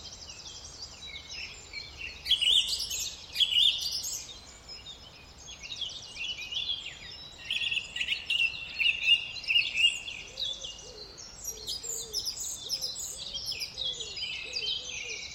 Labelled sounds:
Song Thrush (Turdus philomelos)
- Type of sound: song